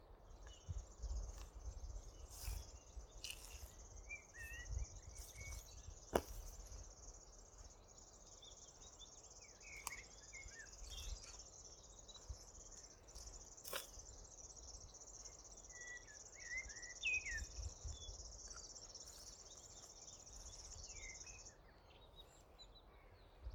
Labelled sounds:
River Warbler (Locustella fluviatilis)
- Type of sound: song
- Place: Ottenby, Öland, Sweden
- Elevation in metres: 1
- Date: 2021-05-25 07:30
- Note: Likely a newly arrived migrant giving a rather quiet song, altering in both volume and frequency